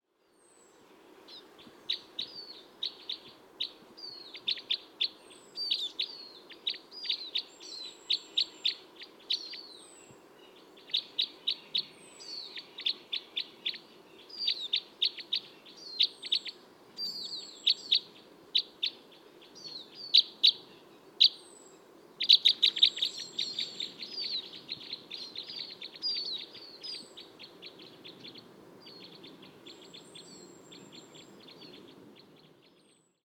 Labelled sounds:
Red Crossbill (Loxia curvirostra)
- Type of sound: call, flight call
- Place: Hällögern; Västerbotten, Sweden
- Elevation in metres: 0
- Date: 2022-07-10 09:00